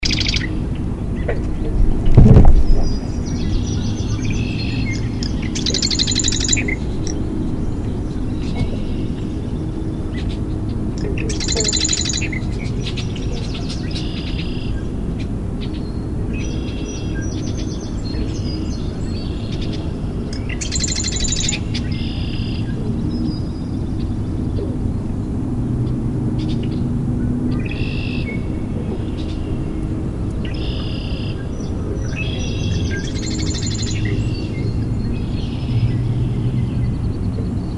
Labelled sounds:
Marsh Wren (Cistothorus palustris)
- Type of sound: song
- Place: Grand River (Near Glenshire Drive), United States
- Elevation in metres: 289
- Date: 2011-06-26 21:02